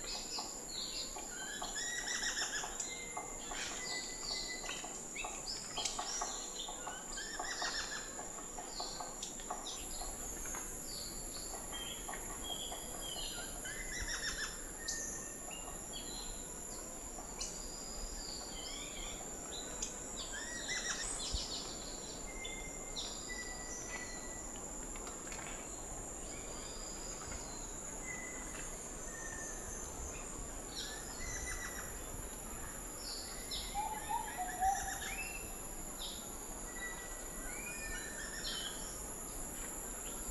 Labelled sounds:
Black-striped Woodcreeper (Xiphorhynchus lachrymosus)